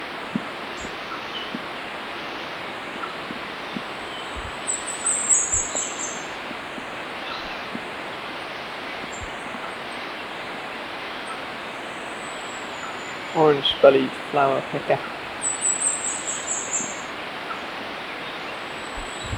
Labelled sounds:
Orange-bellied Flowerpecker (Dicaeum trigonostigma)
- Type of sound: call, song
- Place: Carita, West Java, Indonesia
- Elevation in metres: 240
- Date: 1996-04-01